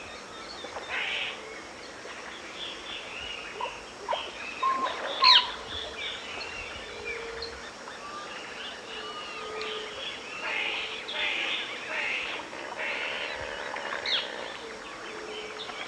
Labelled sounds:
Solitary Cacique (Cacicus solitarius)